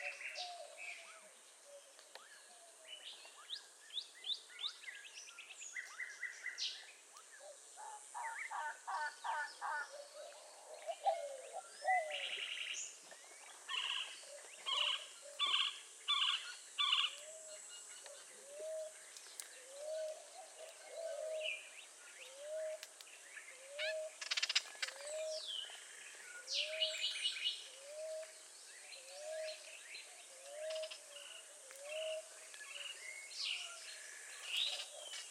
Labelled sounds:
Streak-backed Oriole (Icterus pustulatus)